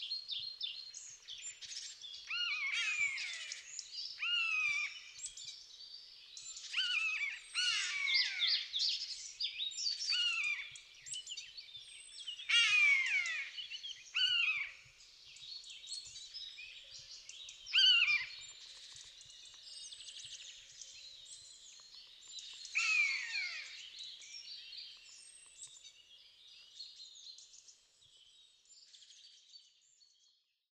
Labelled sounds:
Common Buzzard (Buteo buteo)
- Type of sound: call